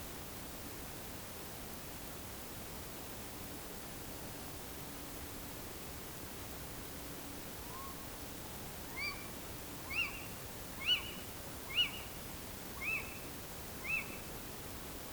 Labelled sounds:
Little Owl (Athene noctua)